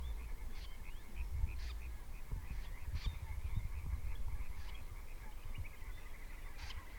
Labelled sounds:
Common Snipe (Gallinago gallinago)
- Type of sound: flight call
- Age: adult
- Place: Boismont, Somme, Hauts-de-France, France
- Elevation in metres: 0
- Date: 2020-04-09 19:48